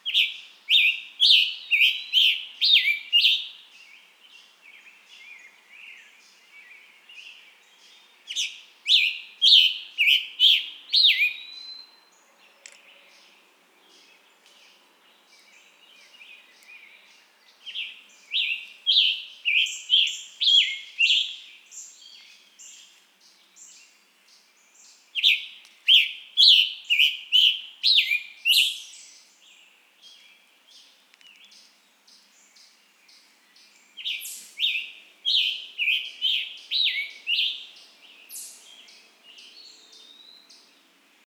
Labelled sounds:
Scarlet Tanager (Piranga olivacea)